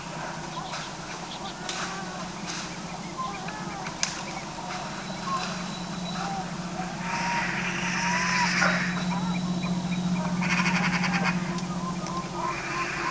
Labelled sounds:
Eurasian Magpie (Pica pica)
- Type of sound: alarm call, call
- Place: Straumsbukta SNI, Norway
- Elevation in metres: 10
- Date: 2013-04-13 04:30
- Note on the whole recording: Sound of ELK/MOOSE walking in snow and feeding on branches